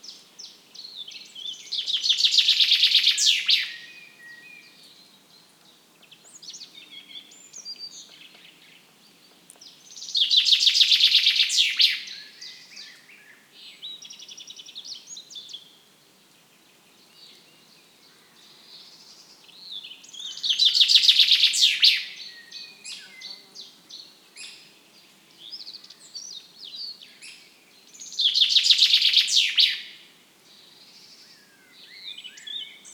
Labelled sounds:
Common Chaffinch (Fringilla coelebs)
- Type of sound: song